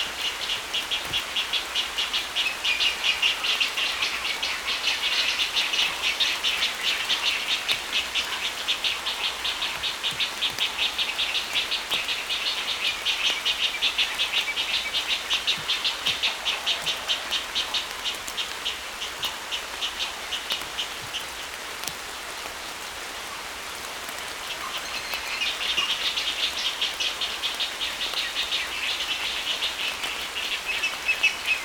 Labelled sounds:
Grey Heron (Ardea cinerea)